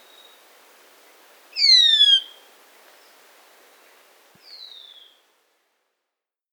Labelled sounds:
Wire-tailed Manakin (Pipra filicauda)
- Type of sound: song
- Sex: male
- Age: adult
- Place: Reserva Natural Palmarí, Rio Javarí, AM, Brazil
- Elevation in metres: 80
- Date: 2020-10-14 07:30